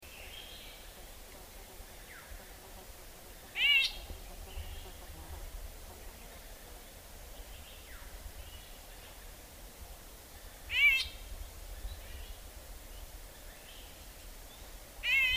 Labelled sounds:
Grey-eyed Bulbul (Iole propinqua)
- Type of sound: call
- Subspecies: propinqua
- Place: Salawin Wildlife Sanctuary, Tambon Sao Hin, Amphoe Mae Sariang, Chang Wat Mae Hong Son, Thailand
- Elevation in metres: 480
- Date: 2012-12-22 12:30